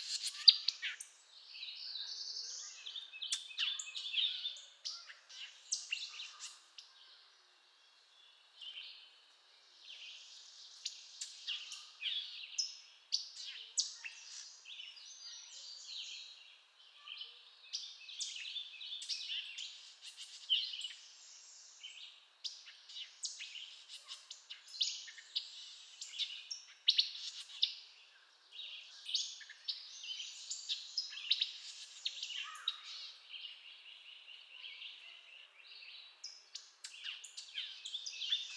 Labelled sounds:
White-eyed Vireo (Vireo griseus)
- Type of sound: song